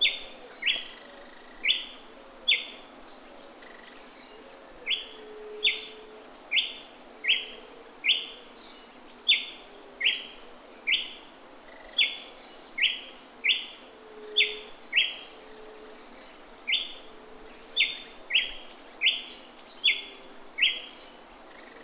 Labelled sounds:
Ruby-crowned Tanager (Tachyphonus coronatus)
- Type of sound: song